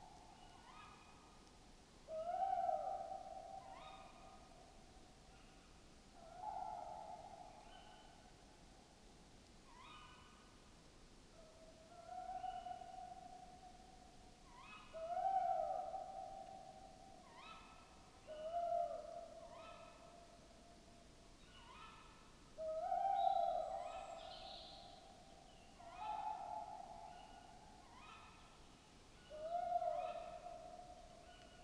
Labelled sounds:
Tawny Owl (Strix aluco)
- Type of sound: song